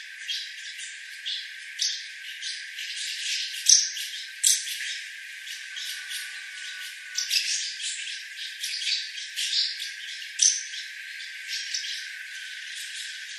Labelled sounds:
Common House Martin (Delichon urbicum)